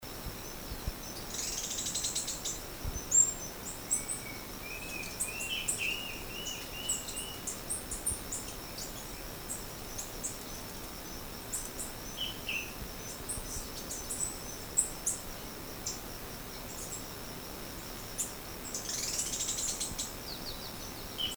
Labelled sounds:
'Serra do Lontras' Treehunter (Heliobletus sp)
- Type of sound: song
- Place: Serra das Lontras National Park, Arataca, Bahia, Brazil
- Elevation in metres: 750
- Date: 2009-03-03 09:30